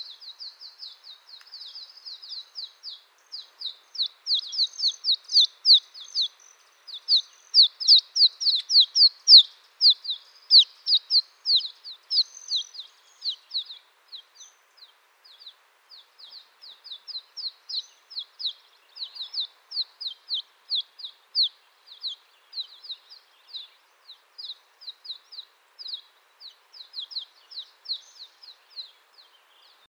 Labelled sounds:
Violet-green Swallow (Tachycineta thalassina)
- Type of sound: flight call